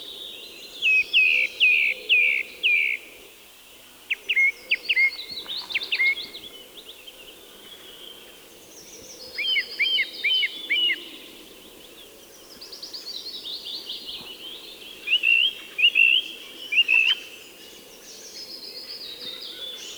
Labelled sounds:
Song Thrush (Turdus philomelos)
- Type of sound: song